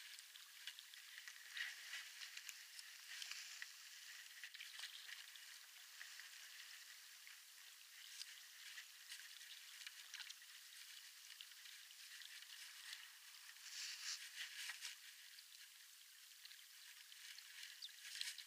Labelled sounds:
Savannah Sparrow (Passerculus sandwichensis)
- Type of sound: song